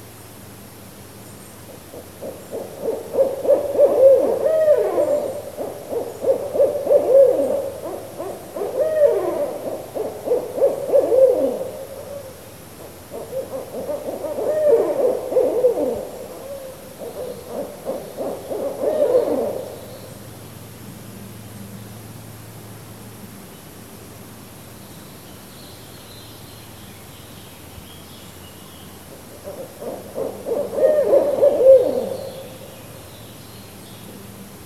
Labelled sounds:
Barred Owl (Strix varia)
- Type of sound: call